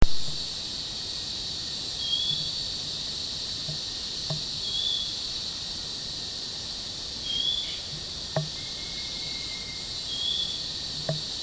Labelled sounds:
Malayan Black-capped Babbler (Pellorneum nigrocapitatum)
- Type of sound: song
- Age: adult
- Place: Tanintharyi (near Chaung-nauk-pyan), Myeik, Tanintharyi Region, Myanmar
- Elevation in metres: 120
- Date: 2015-05-31 12:30